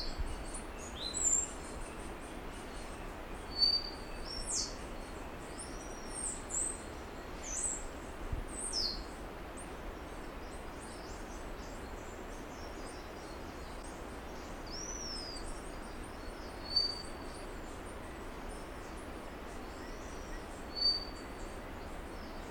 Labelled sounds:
Grey-browed Brushfinch (Arremon assimilis)